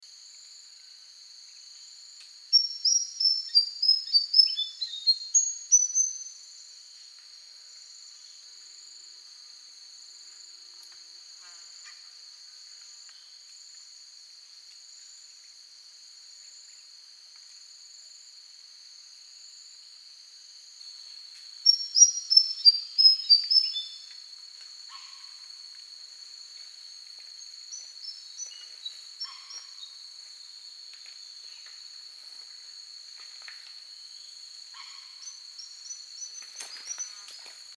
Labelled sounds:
Rufous Fantail (Rhipidura rufifrons)
- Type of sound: song
- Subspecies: torrida
- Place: Nickel Mine Road, Mt Limber, Weda Tengah, Kabupaten Halmahera Tengah, Maluku Utara, Indonesia
- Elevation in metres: 1000
- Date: 2017-08-17 08:55